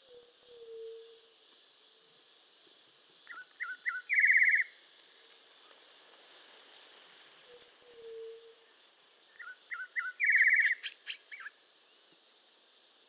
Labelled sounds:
Blue-grey Saltator (Saltator coerulescens)